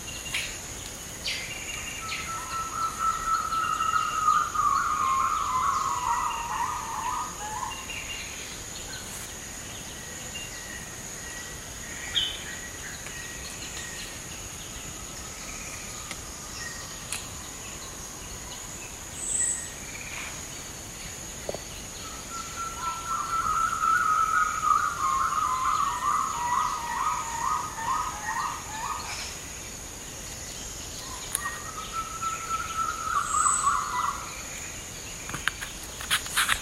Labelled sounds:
Red-billed Dwarf Hornbill (Lophoceros camurus)
- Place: Bakoumba, Lekoko, Haut-Ogooue, Gabon
- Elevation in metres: 600
- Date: 2021-08-13 09:37
- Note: In a forest corridor